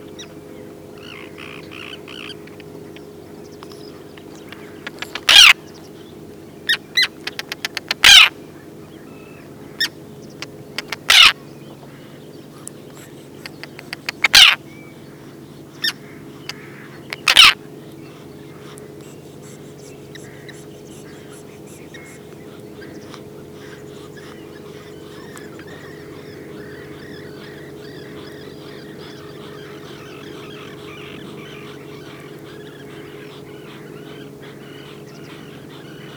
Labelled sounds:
Common Tern (Sterna hirundo)